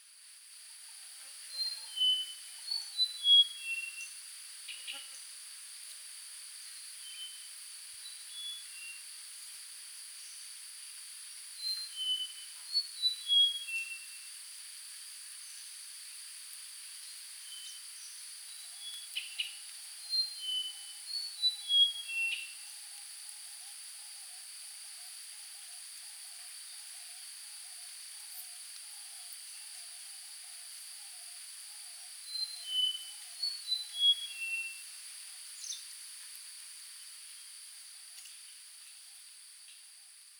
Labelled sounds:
Brown-throated Wattle-eye (Platysteira cyanea)
- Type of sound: song
- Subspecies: cyanea
- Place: Ségou, Dindefelo, Kédougou, Senegal
- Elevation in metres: 260
- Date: 2018-02-27 10:30
- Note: Two or three birds responding to one another